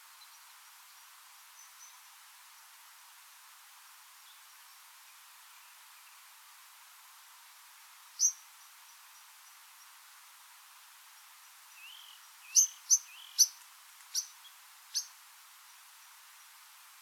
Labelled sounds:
Common Blackbird (Turdus merula)